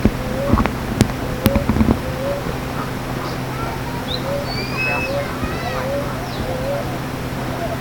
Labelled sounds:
Ruddy Ground Dove (Columbina talpacoti)
- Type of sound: song
- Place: Quintana Roo, Coba Ruins, Mexico
- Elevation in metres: 20
- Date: 1989-02-20